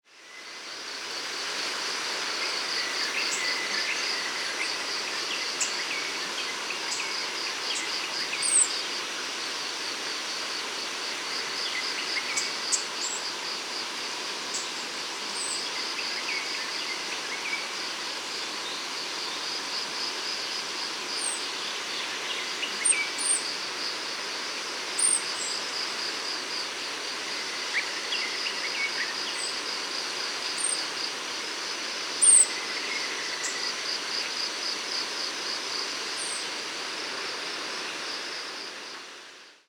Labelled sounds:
Orange-bellied Flowerpecker (Dicaeum trigonostigma)
- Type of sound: call
- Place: Poring Hot Springs, Sabah, Borneo, Malaysia
- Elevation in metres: 460
- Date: 2014-01-10 06:55